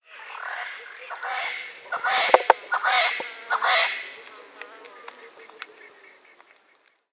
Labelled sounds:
Double-spurred Spurfowl (Pternistis bicalcaratus)
- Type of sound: call
- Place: Mole National Park, Ghana
- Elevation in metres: 460
- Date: 2014-04-18 18:30
- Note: Mole airstrip, just before dusk